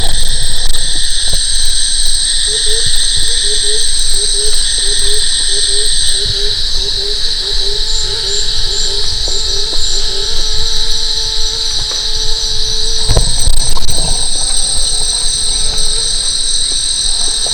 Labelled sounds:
Gilded Barbet (Capito auratus)
- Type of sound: song
- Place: Amazonas, La Pedrera, Resguardo Indígena de Camaritagua, Colombia
- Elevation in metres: 110
- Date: 2018-01-07 13:30